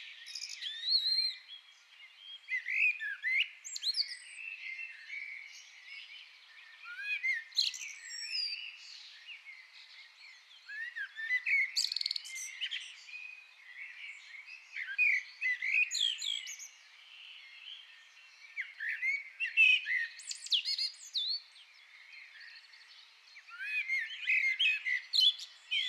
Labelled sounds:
Common Blackbird (Turdus merula)